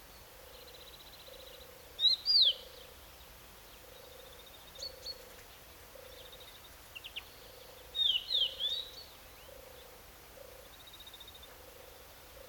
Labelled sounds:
Crested Lark (Galerida cristata)
- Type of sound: flight call
- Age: adult
- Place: Córdoba (near Santa Cruz), Córdoba, Andalucía, Spain
- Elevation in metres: 280
- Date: 2022-07-06
- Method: in the hand